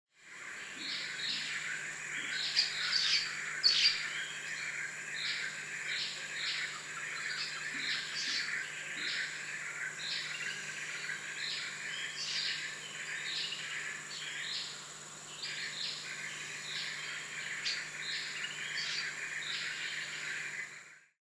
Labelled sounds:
Pacific Swallow (Hirundo tahitica)
- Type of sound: call
- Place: Kawag Danum, Sabah, Borneo, Malaysia
- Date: 2017-02-14 16:00